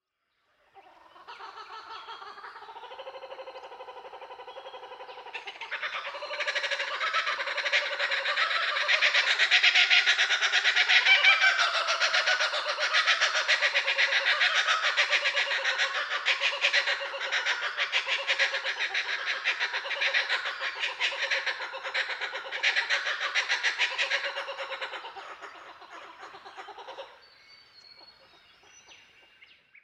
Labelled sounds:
Laughing Kookaburra (Dacelo novaeguineae)
- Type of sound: song
- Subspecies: novaeguineae
- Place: Dunn's Swamp, near Rylstone, NSW, Australia
- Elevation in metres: 650
- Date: 2014-11-04 05:30